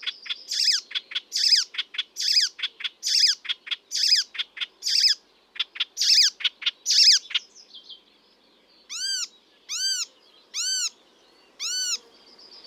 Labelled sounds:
Icterine Warbler (Hippolais icterina)
- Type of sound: song